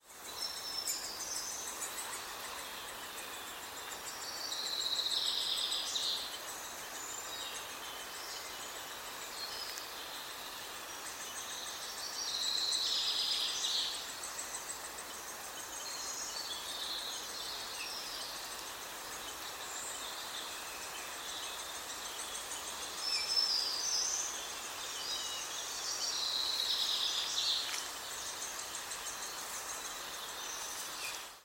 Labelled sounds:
Lesser Spotted Woodpecker (Dryobates minor)
- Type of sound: begging call
- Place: Estuário do Âncora, Caminha, Viana do Castelo, Portugal
- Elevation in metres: 0
- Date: 2021-06-11 10:40